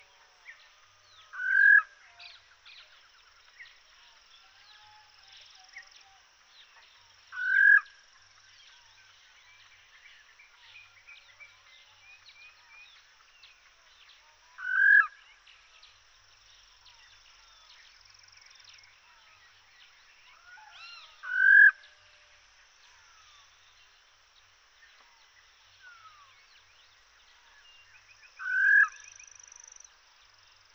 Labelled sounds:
Lesser Ground Cuckoo (Morococcyx erythropygus)
- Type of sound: song
- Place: Benito Juarez Park (near San Pedro Huamelula), San Pedro Huamelula, Oaxaca, Mexico
- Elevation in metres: 80
- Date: 2013-07-31 14:00